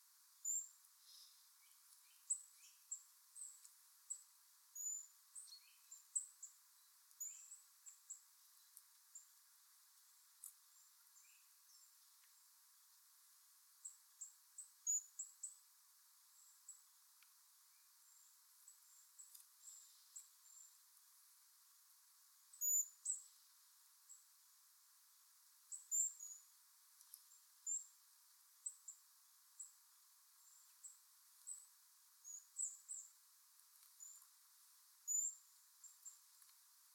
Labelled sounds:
European Crested Tit (Lophophanes cristatus)
- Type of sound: call
- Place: Arrondissement d'Alençon (near Beauvain), Orne, Normandy, France
- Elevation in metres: 260
- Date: 2021-12-16 10:21